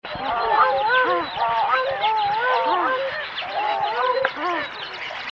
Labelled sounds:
Grey Crowned Crane (Balearica regulorum)
- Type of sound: call
- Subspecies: regulorum
- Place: Wakkerstroom, South Africa
- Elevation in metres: 1200
- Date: 2010-01-02 6:05